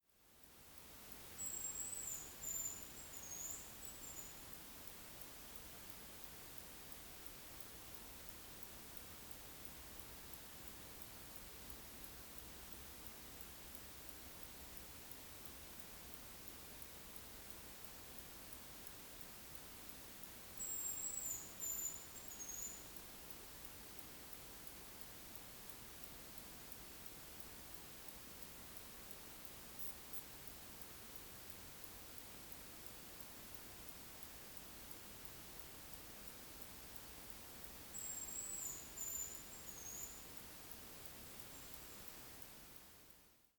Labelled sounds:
Hazel Grouse (Tetrastes bonasia)
- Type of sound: song
- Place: Gmina Dubeninki (near Czarnowo Średnie), gołdapski, Warmińsko-Mazurskie, Poland
- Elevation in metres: 190
- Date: 2020-12-19 12:30
- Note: Mixed temperate forest. Autonomous recorder (AudioMoth)